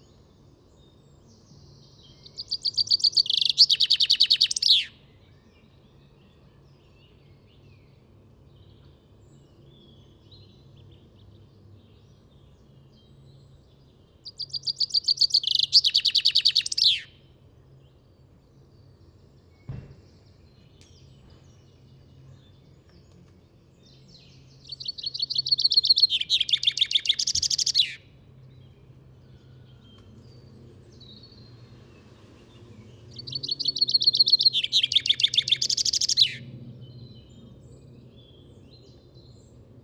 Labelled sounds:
Common Chaffinch (Fringilla coelebs)
- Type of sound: song